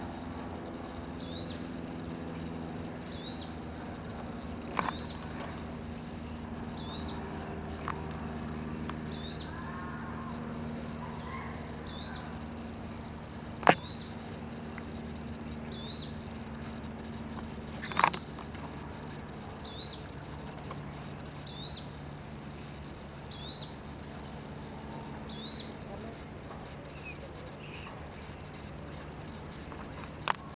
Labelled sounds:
Yellow-bellied Flycatcher (Empidonax flaviventris)
- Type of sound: call